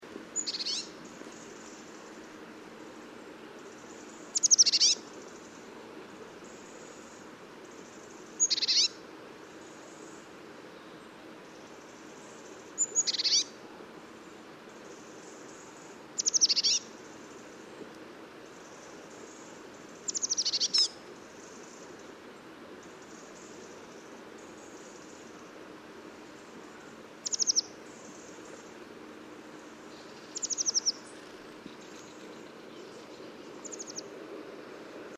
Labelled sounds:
Eurasian Blue Tit (Cyanistes caeruleus)
- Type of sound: call
- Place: Baix Llobregat (near Abrera), Barcelona, Catalunya, Spain
- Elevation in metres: 60
- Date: 2020-12-19 10:00